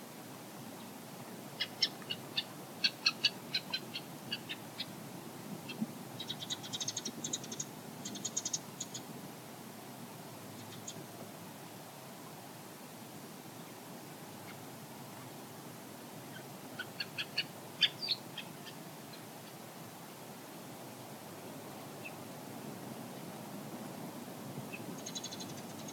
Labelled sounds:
Eurasian Tree Sparrow (Passer montanus)
- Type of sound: call